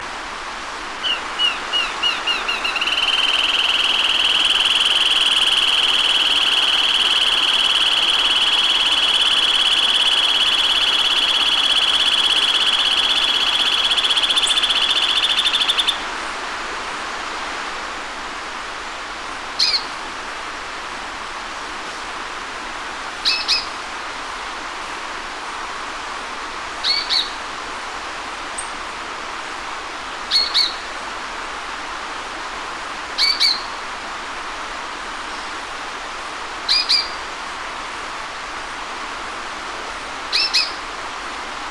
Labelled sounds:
Merida Tapaculo (Scytalopus meridanus)
- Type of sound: song
- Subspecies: meridanus
- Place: El Morro - Aricagua road, Merida, Venezuela
- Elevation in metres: 1000
- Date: 2000-07-30 07:00
- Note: ID certainty 100%. (Archiv. tape 114 side A track 19 seq. A)